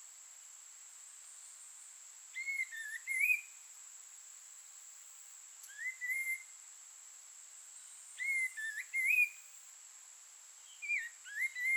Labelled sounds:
Abbott's Babbler (Malacocincla abbotti)
- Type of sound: song